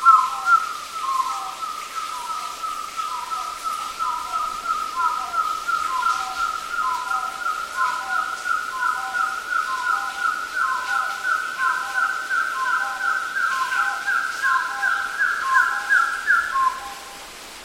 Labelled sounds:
Red-breasted Partridge (Arborophila hyperythra)
- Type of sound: song